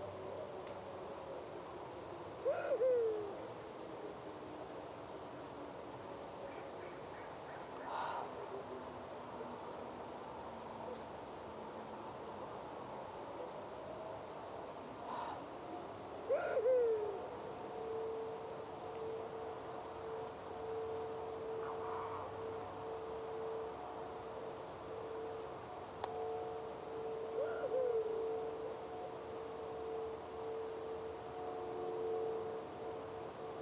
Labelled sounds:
Eurasian Eagle-Owl (Bubo bubo)
- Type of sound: song